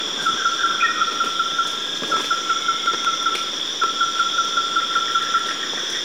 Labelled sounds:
Yellow-throated Tinkerbird (Pogoniulus subsulphureus)
- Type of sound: song
- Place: Ivindo, Ogooue-Ivindo, Gabon
- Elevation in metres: 550
- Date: 2013-12-07 10:31